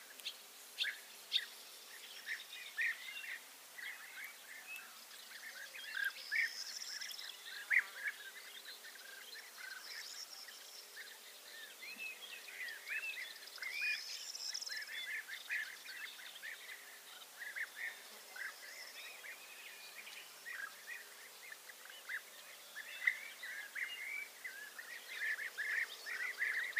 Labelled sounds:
European Bee-eater (Merops apiaster)